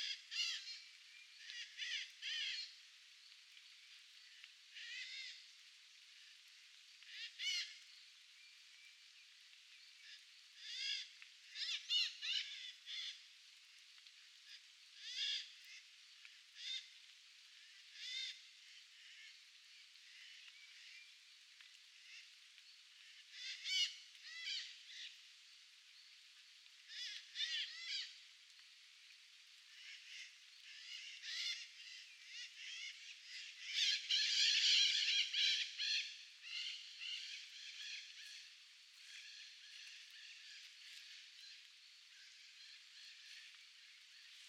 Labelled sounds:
Red-shouldered Macaw (Diopsittaca nobilis)